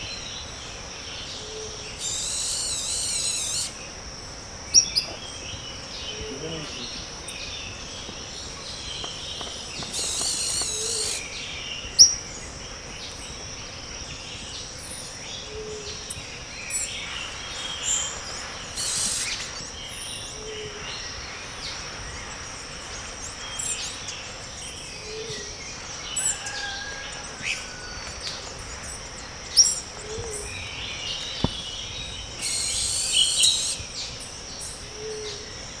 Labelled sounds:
Black-headed Tanager (Stilpnia cyanoptera)
- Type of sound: call
- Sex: male
- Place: near La Minca below RNA El Dorado, Sierra de Santa Marta, Magdalena, Colombia
- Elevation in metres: 800
- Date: 2016-04-03 09:00